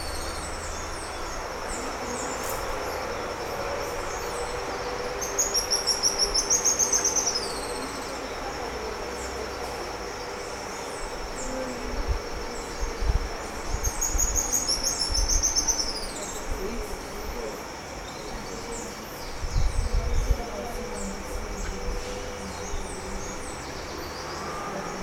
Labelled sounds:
Ash-browed Spinetail (Cranioleuca curtata)
- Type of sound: song